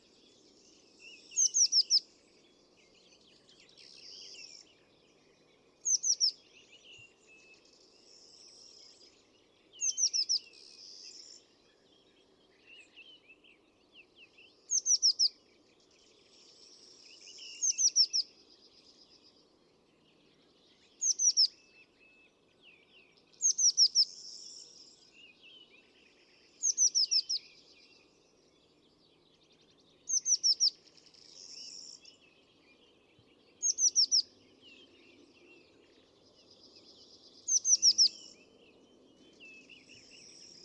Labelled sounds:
Eurasian Blue Tit (Cyanistes caeruleus)
- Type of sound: song
- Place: Arrondissement de Prades (near Arboussols), Pyrénées-Orientales, Occitanie, Prieuré de Marcevol, France
- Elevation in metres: 550
- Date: 2022-05-10 07:00